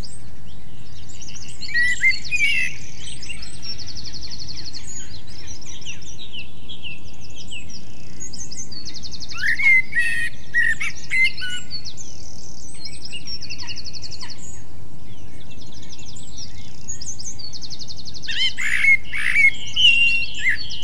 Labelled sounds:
Common Blackbird (Turdus merula)
- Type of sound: song